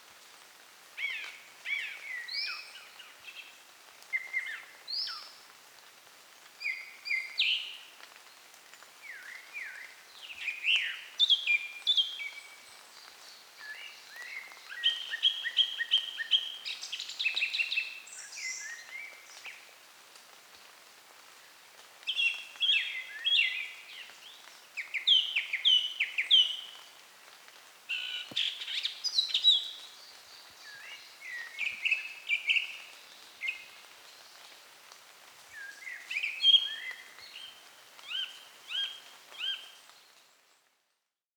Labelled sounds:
Song Thrush (Turdus philomelos)
- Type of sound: song